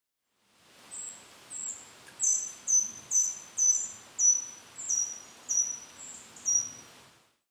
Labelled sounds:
Short-toed Treecreeper (Certhia brachydactyla)
- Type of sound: call
- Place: L'âne qui vole (near Cordes-sur-Ciel), Tarn, Occitanie, France
- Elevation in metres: 180
- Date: 2022-09-13 20:00